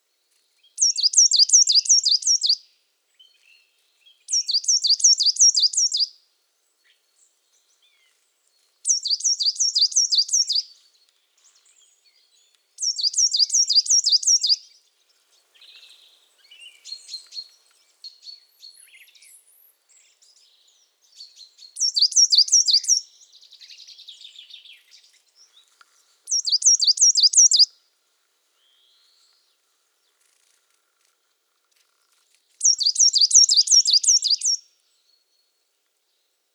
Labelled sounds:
Coal Tit (Periparus ater)
- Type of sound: song
- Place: Włodawa (near Żłobek), włodawski, lubelskie, Poland
- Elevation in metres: 160
- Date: 2019-03-21 09:00